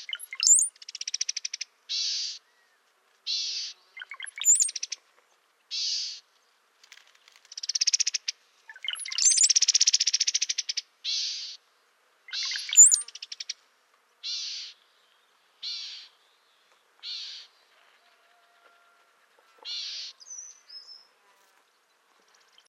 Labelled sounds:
Black-tailed Gnatcatcher (Polioptila melanura)
- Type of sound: scold